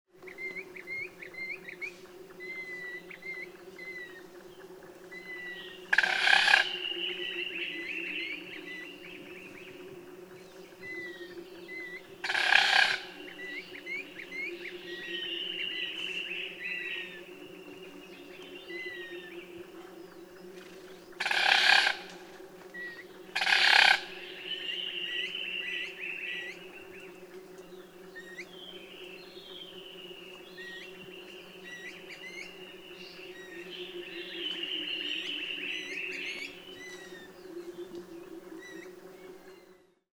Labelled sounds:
African Broadbill (Smithornis capensis)
- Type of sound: wingnoise
- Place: Nyachisala Forest, Kakoma, Mwinilunga, Northwestern Province, Zambia
- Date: 2019-09-19 05:40
- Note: Wingnoise and whistles